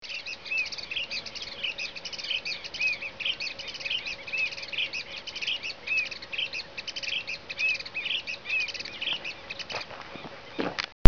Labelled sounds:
Lesser Wagtail-Tyrant (Stigmatura napensis)
- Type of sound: song
- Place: Piranhas, Alagoas, Brazil
- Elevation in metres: 90
- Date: 2008-06-30
- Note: Soundtrack from video